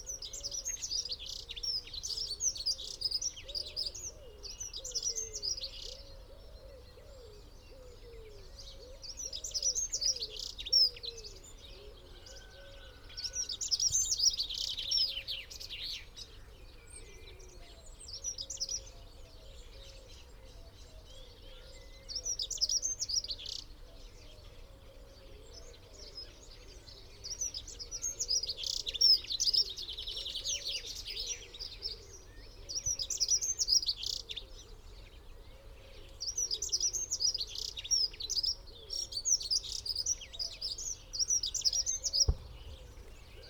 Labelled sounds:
Dunnock (Prunella modularis)
- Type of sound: song